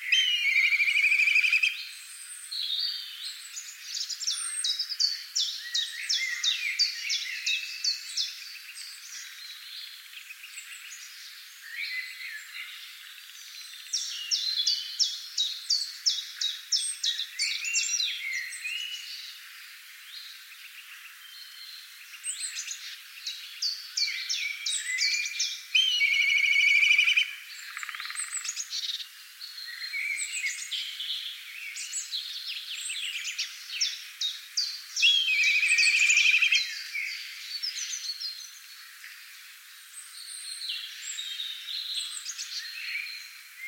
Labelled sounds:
Black Kite (Milvus migrans)
- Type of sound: call